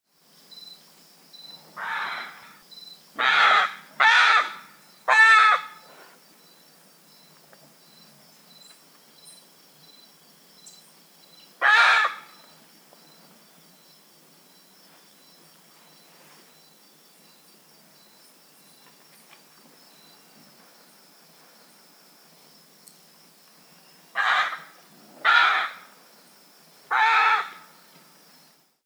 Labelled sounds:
Red-throated Caracara (Ibycter americanus)
- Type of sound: call
- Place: RNA Arrierito Antioqueño, Anorí, Antioquia, Colombia
- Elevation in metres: 1200
- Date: 2017-01-22 16:28